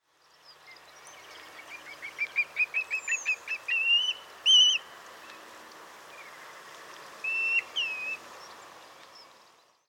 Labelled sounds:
Grey Plover (Pluvialis squatarola)
- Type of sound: call
- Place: Arrondissement des Sables-d'Olonne (near La Barre-de-Monts), Vendée, Pays de la Loire, France
- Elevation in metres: 0
- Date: 2021-05-07 15:14